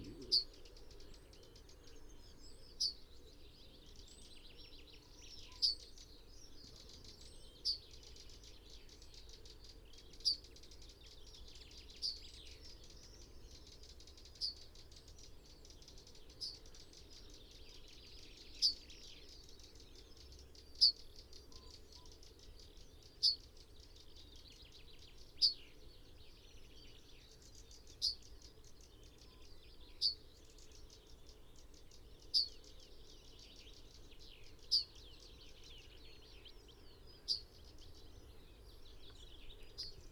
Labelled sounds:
Yellowhammer (Emberiza citrinella)
- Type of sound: call
- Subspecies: citrinella
- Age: adult
- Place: Ryedale District, (near Helperthorpe), North Yorkshire, England, United Kingdom
- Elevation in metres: 80
- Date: 2022-04-13 07:11